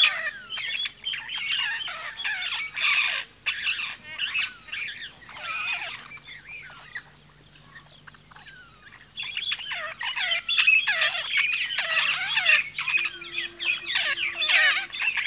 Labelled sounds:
Red-lored Amazon (Amazona autumnalis)
- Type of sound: call